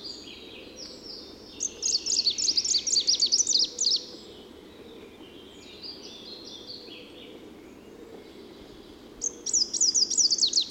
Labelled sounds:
Greenish Warbler (Phylloscopus trochiloides)
- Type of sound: song